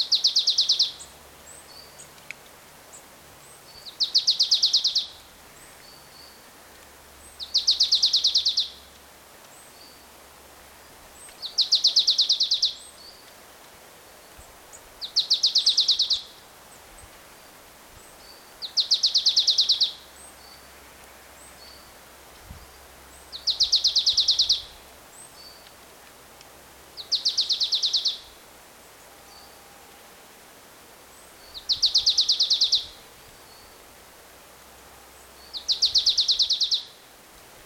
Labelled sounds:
Marsh Tit (Poecile palustris)